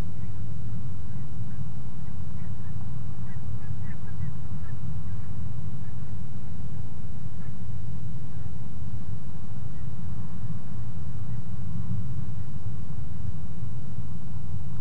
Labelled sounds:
Barnacle Goose (Branta leucopsis)
- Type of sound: flight call